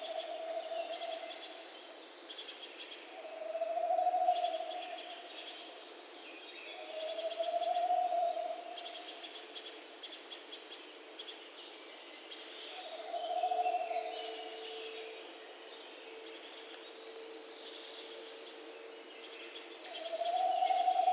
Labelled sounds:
Tawny Owl (Strix aluco)